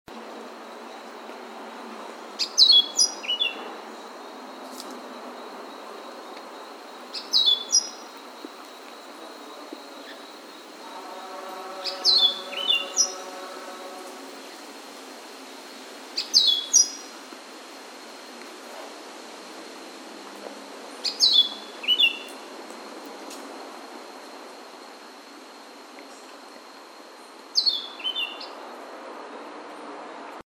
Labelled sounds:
Orange-billed Nightingale-Thrush (Catharus aurantiirostris)
- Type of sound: song
- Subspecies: aurantiirostris
- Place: Guamitas, PN Henri Pittier, Aragua, Venezuela
- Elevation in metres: 650
- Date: 2008-01-31 15:15